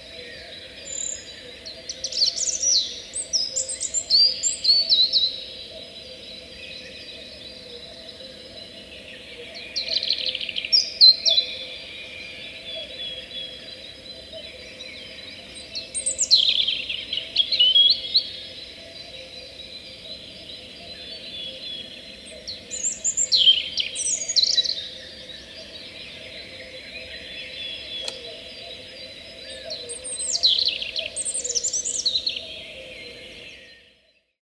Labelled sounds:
Song Thrush (Turdus philomelos)
- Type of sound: song